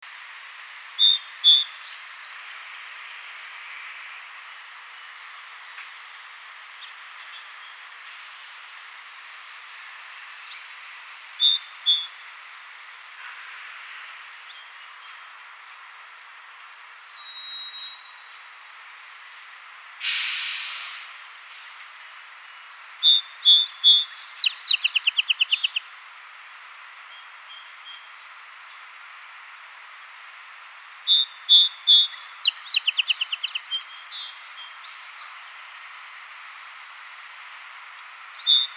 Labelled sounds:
Song Sparrow (Melospiza melodia)
- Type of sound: song
- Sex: male
- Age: adult
- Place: Willamette Bluff, North Portland, Multnomah County, Oregon, United States
- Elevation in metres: 50
- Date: 2020-01-30 10:36